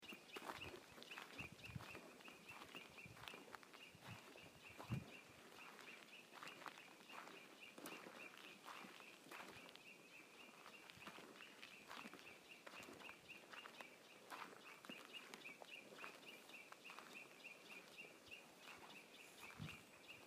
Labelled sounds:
Ruby-crowned Kinglet (Corthylio calendula)
- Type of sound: call
- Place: Hualapai Mountains, Mohave County, Arizona, United States
- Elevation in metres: 2200
- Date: 2015-05-24 13:00